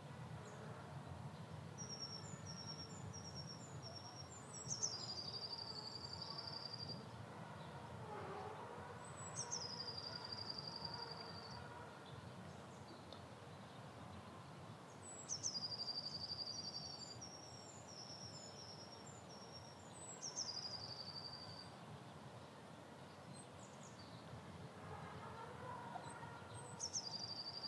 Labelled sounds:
Eurasian Blue Tit (Cyanistes caeruleus)
- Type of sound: song